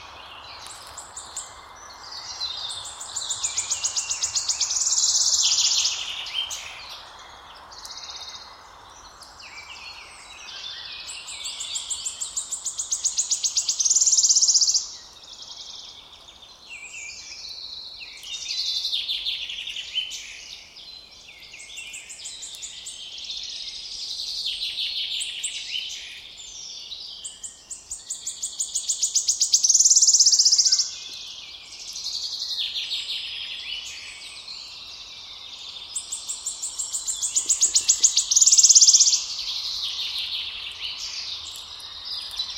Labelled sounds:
Wood Warbler (Phylloscopus sibilatrix)
- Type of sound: song